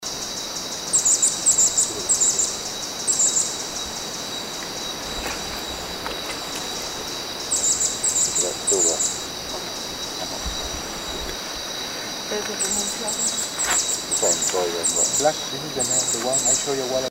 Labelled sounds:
Blue-throated Sapphire (Chlorestes eliciae)
- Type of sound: song
- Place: Las Heliconias Lodge, Volcan Tenorio, Alajuela, Costa Rica
- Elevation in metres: 550
- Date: 2014-01-12 08:30